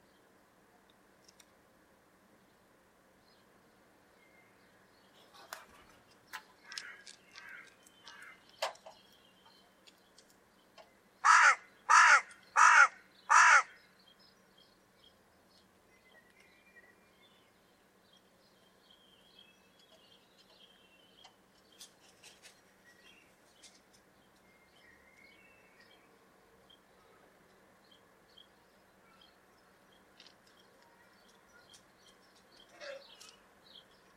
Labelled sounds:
Hooded Crow (Corvus cornix)